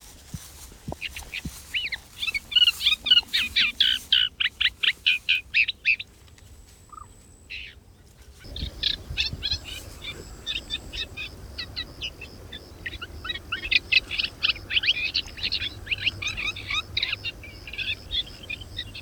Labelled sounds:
Eurasian Reed Warbler (Acrocephalus scirpaceus)
- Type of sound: song
- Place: Braccagni, Grosseto, Italy
- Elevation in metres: 30
- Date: 2009-07-02 19:30